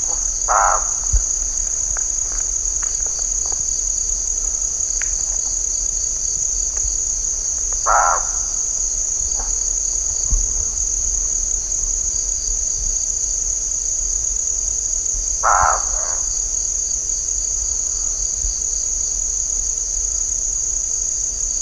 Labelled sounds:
Moluccan Scops Owl (Otus magicus)
- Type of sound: call